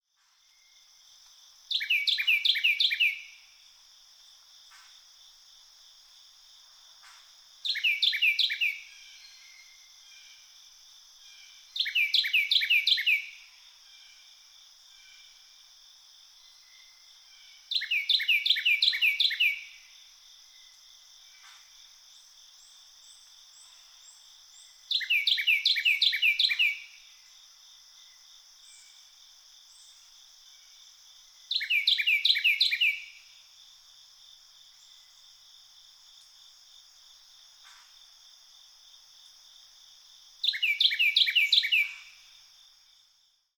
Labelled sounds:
Carolina Wren (Thryothorus ludovicianus)
- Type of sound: song
- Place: Sewanee, Franklin County, Tennessee, United States
- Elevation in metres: 580
- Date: 2007-09-26 07:16